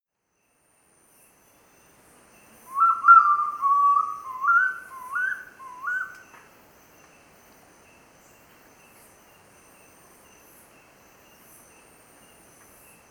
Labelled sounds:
Oriental Bay Owl (Phodilus badius)
- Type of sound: song
- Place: Khlong Suan, Khlong Saeng Wildlife Sanctuary, Suratthani Province, Thailand
- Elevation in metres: 110
- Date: 2016-01-09 01:45
- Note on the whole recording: Bird begins with a whisper song starting at 1930 and works to a crescendo by 1 or 2 am. Almost certainly same bird as XC299713